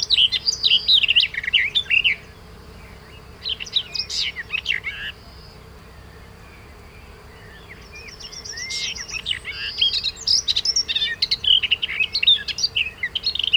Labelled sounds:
Garden Warbler (Sylvia borin)